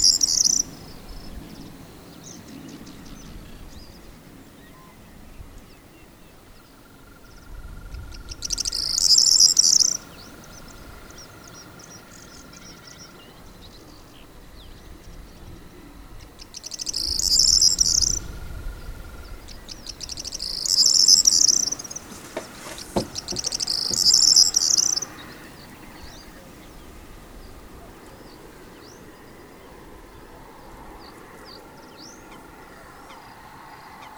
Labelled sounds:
Corn Bunting (Emberiza calandra)
- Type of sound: song